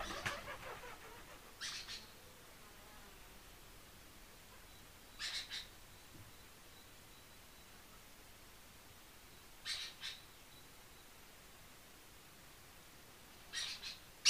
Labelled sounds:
Lesser Kestrel (Falco naumanni)